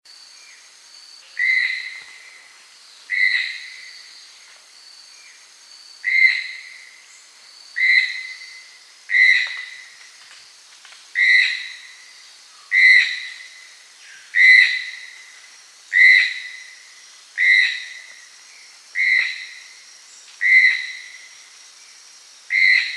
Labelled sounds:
Channel-billed Toucan (Ramphastos vitellinus)
- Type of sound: song
- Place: Parque Nacional do Monte Pascoal, Porto Seguro, Bahia, Brazil
- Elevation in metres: 160
- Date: 2012-07-17 17:00
- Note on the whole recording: DCB 658-15